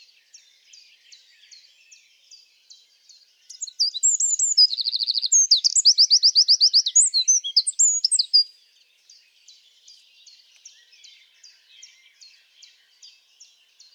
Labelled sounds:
Eurasian Wren (Troglodytes troglodytes)
- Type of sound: song